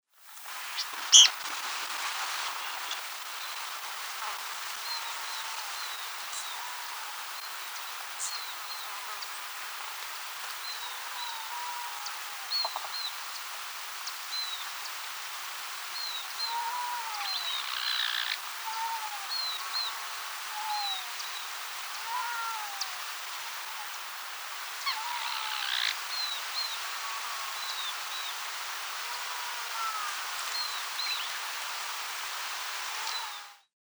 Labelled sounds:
Tumbesian Tyrannulet (Phaeomyias tumbezana)
- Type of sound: call
- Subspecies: maranonica
- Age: adult
- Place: Porculla Pass, Peru
- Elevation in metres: 1800
- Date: 2003-08-12 12:00
- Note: Response to playback (XC531228) from a pair in semi-arid woodland and second growth